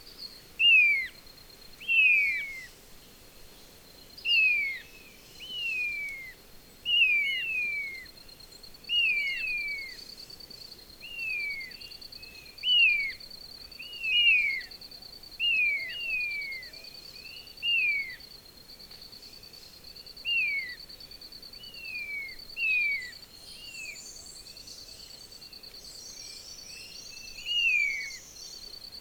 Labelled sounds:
Tufted Antshrike (Mackenziaena severa)
- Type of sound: subsong
- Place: Poções, State of Bahia, Brazil
- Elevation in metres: 950
- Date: 2023-03-03 09:10